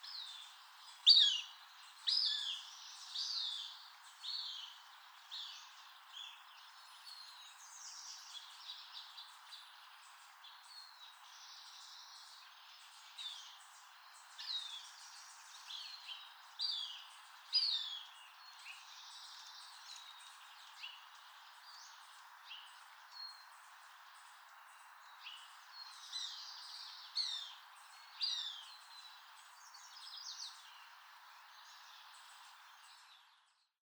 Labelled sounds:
Red-shouldered Hawk (Buteo lineatus)
- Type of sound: flight call